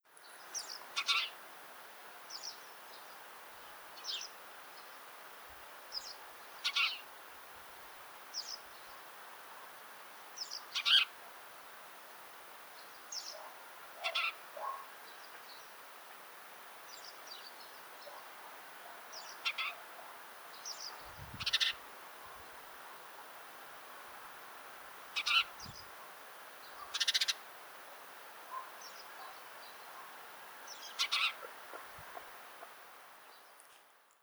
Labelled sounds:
Spanish Sparrow (Passer hispaniolensis)
- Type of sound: call
- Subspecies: hispaniolensis
- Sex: male
- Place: Tarrafal, Santiago, Cape Verde
- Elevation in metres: 10
- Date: 2018-03-09 07:30